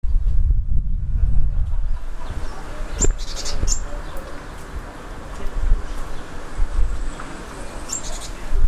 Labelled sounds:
Great Tit (Parus major)
- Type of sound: call
- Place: sevilla, andalucía, Spain
- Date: 2014-01-30